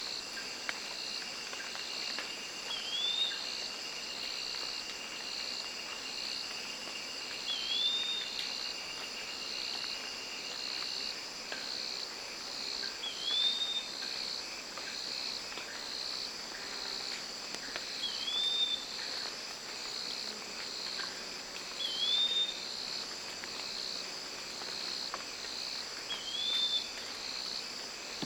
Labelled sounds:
Eastern Wood Pewee (Contopus virens)
- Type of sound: song
- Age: adult
- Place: Concessie Maderera, Nicolas Suarez, Departamento de Pando, Bolivia
- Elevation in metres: 320
- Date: 2021-10-12 09:54